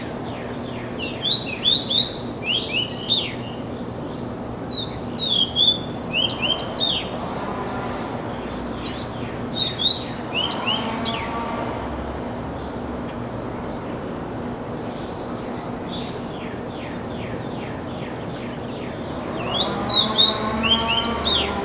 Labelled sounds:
Red Fox Sparrow (Passerella iliaca)
- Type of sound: call, flight call, song
- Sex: male
- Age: adult
- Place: Rue Lafontaine, Laval, Québec, Canada
- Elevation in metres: 30
- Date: 2024-04-17 07:30
- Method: in the hand